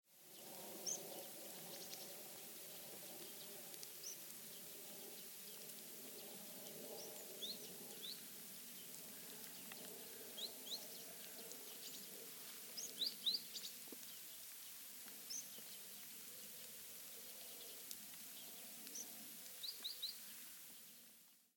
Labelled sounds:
Water Pipit (Anthus spinoletta)
- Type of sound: flight call
- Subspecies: spinoletta
- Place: Pinneberg (near Haselau), Schleswig-Holstein, Germany
- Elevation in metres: 10
- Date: 2019-11-20 14:00